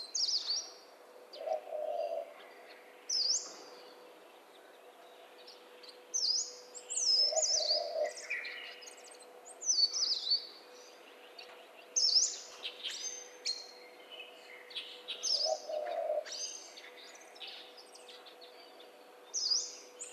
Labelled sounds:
Yellow-browed Warbler (Phylloscopus inornatus)